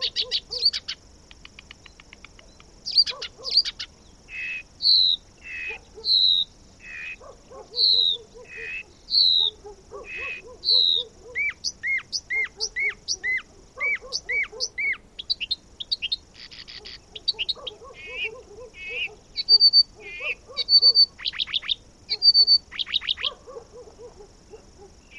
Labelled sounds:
Blyth's Reed Warbler (Acrocephalus dumetorum)
- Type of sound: song